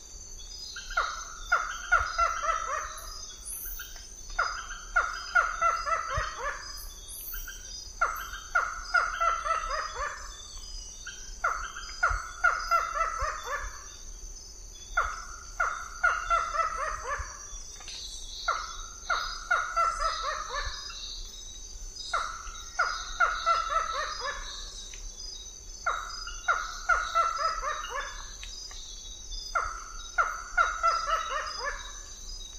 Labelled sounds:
Cryptic Forest Falcon (Micrastur mintoni)
- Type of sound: song
- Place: Mato Grosso; Rio Cristalino, near Cristalino Jungle Lodge; canopy tower, Brazil
- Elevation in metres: 240
- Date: 2014-11-25 06:00